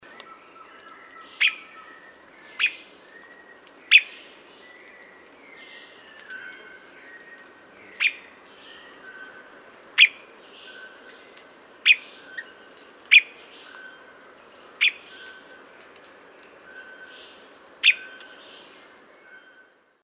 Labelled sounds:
White-shouldered Fire-eye (Pyriglena leucoptera)
- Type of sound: song
- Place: Intervales State Park. Bocanha and Lageado, Brazil
- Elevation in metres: 800
- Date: 2007-12-15 15:44